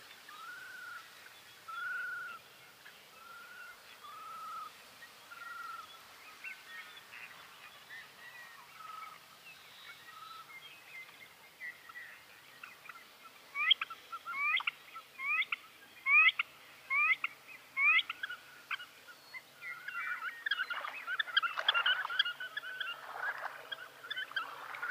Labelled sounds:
Black-necked Grebe (Podiceps nigricollis)
- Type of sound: call